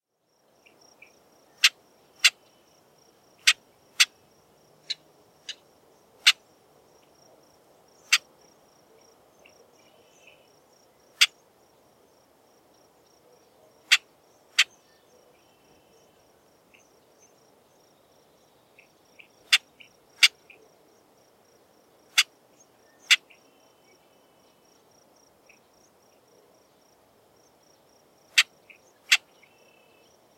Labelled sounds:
Brewer's Blackbird (Euphagus cyanocephalus)
- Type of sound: call, song
- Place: Logan, Cache County, Utah, United States
- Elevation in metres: 1400
- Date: 2014-06-21 19:17
- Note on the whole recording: Mostly calls, a few songs mixed in. Adult male, with a female nearby. eBird checklist